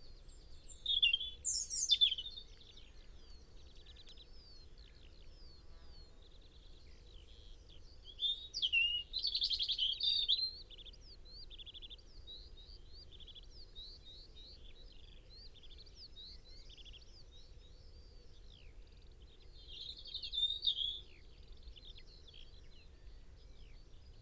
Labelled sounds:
European Robin (Erithacus rubecula)
- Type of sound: song